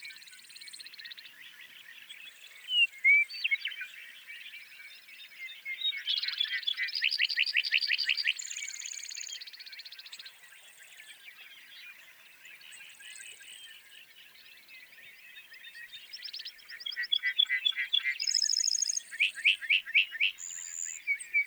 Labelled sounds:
Lark Bunting (Calamospiza melanocorys)